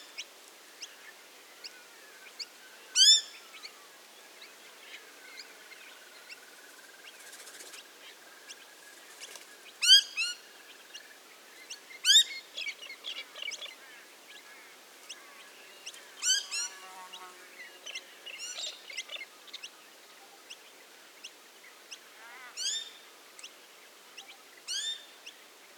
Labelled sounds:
Yellow-throated Miner (Manorina flavigula)
- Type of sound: call